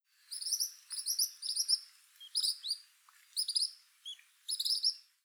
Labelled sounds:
Tropical Kingbird (Tyrannus melancholicus)
- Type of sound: call
- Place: Santa Ana, Provincia de San José (United World College Costa Rica), Costa Rica
- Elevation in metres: 900
- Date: 2017-03-24 16:00